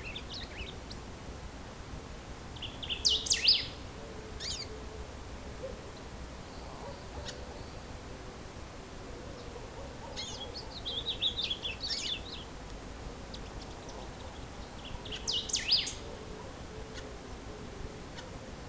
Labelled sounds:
Golden-billed Saltator (Saltator aurantiirostris)
- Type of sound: song